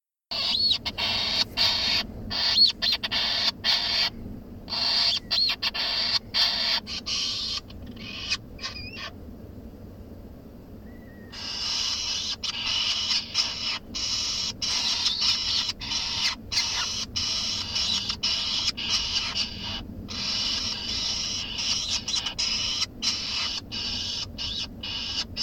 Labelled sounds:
Wedge-rumped Storm Petrel (Hydrobates tethys)
- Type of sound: call, song
- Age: adult
- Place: Tocopilla (near El Loa), Tocopilla, Antofagasta, Chile
- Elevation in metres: 60
- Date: 2024-02-02 02:00
- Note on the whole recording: discovery of the first continental colony for this species. Birds were singing from under rock piles. On this recording, at least two birds are singing. Beside the 'song', some soft calls can be heard (chicks?). The birds were not seen singing, but using flashlight and searching from where the songs were coming from, we could see and identify Wedge-rumped Storm-Petrel